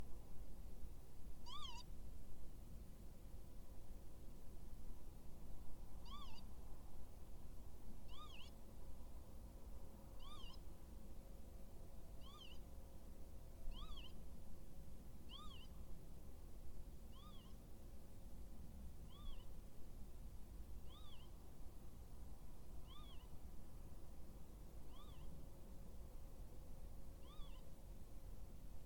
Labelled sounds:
Northern Lapwing (Vanellus vanellus)
- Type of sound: nocturnal flight call
- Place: Filey, North Yorkshire, England, United Kingdom
- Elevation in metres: 50
- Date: 2022-11-14 18:40